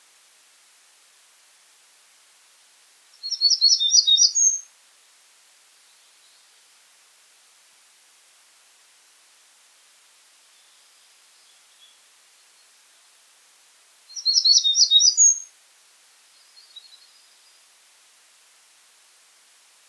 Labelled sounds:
Hermit Warbler (Setophaga occidentalis)
- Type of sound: song
- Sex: male
- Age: adult
- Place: Yuba Pass, Tahoe National Forest, Sierra Co, California, United States
- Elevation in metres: 2100
- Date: 2020-06-25 17:30
- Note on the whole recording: ATR 6550 mic Tascam DR-05 Audacity